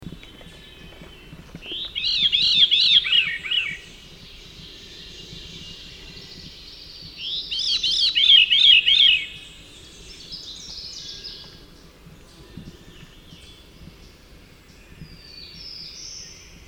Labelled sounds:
Veery (Catharus fuscescens)
- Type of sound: song
- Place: Caroline (near Brooktondale), Tompkins County, New York, United States
- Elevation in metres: 460
- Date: 2018-06-17 07:30